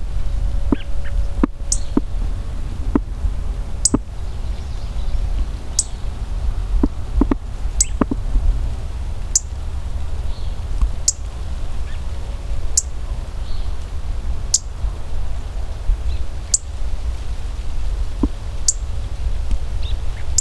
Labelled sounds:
Common Yellowthroat (Geothlypis trichas)
- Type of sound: call